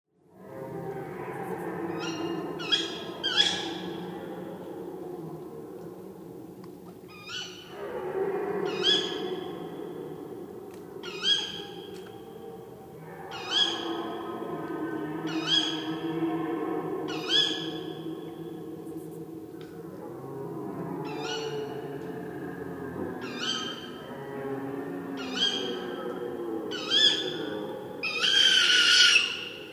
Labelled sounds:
Tawny Owl (Strix aluco)
- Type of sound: alarm call, flight call
- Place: Poland
- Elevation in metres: 110
- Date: 2020-09-20 7:00
- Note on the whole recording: Rutting season of Red Deer in the background